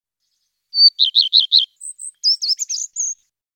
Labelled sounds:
Common Redstart (Phoenicurus phoenicurus)
- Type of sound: chant imitation du grimpereau des jardins, song
- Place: Satigny, Genève, Switzerland
- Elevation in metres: 480
- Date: 2005-05-25 06:00